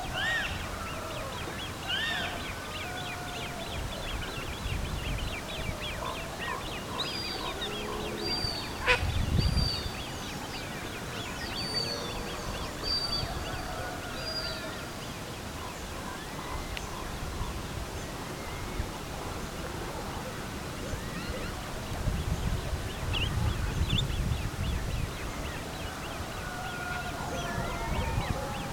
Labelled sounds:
Western Marsh Harrier (Circus aeruginosus)
- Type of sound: begging call